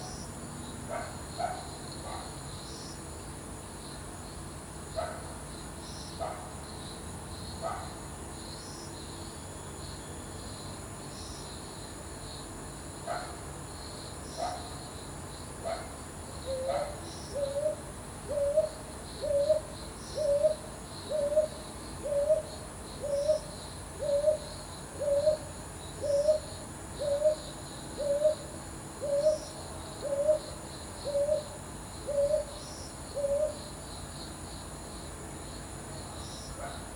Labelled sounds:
Brown Hawk-Owl (Ninox scutulata)
- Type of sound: call